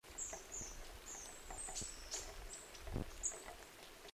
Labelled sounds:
Long-tailed Tit (Aegithalos caudatus)
- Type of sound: call
- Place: Stawy w Pieszowoli, Poland
- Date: 2009-12-25 15:00
- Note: excitement call before taking of in presence of flying predator